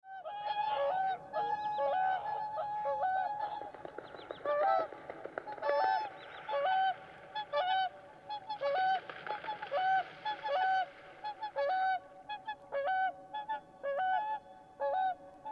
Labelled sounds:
Whooper Swan (Cygnus cygnus)
- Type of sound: call
- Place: Ryholm, Västra Götaland, Sweden
- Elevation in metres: 100
- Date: 2018-05-02 21:55